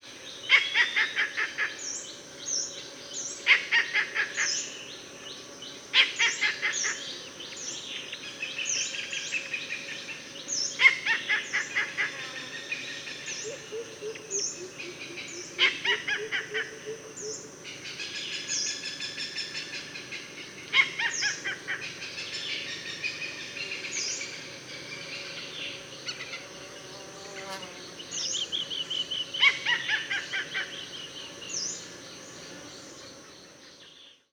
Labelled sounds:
Oriental Pied Hornbill (Anthracoceros albirostris)
- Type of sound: call
- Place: Cat Tien National Park, Cochinchina, Vietnam
- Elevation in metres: 70
- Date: 2013-01-01 08:19